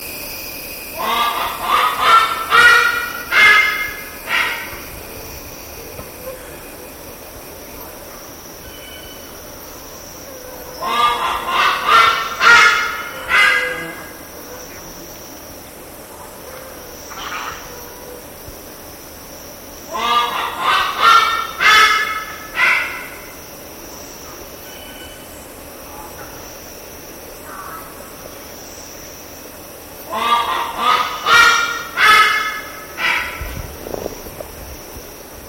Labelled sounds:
Red-billed Brushturkey (Talegalla cuvieri)
- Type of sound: song
- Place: Tangguh, West Papua, Indonesia
- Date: 2002-03-24 10:00